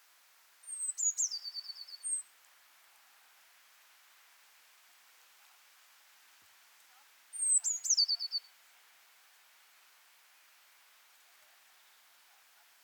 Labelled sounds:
Eurasian Blue Tit (Cyanistes caeruleus)